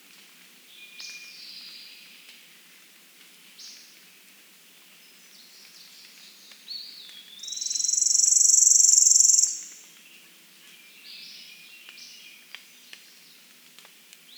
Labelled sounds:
Worm-eating Warbler (Helmitheros vermivorum)
- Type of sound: song